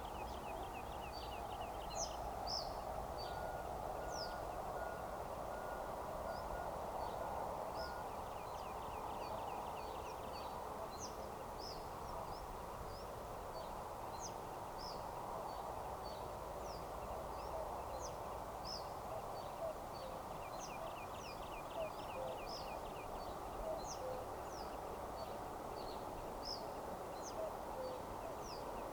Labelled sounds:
Common Reed Bunting (Emberiza schoeniclus)
- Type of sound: song